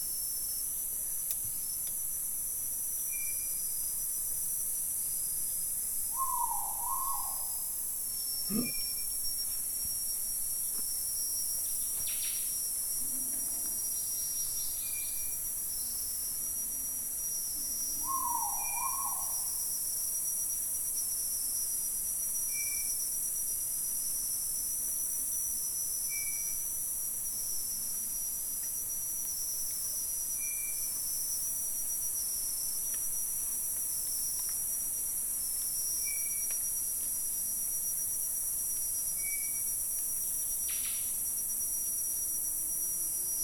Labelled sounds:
Maroon-breasted Philentoma (Philentoma velata)
- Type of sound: call, song
- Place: SAFE project, Sabah, Borneo, Malaysia
- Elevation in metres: 380
- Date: 2018-02-26 11:05
- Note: Recorded in a 100ha forest fragment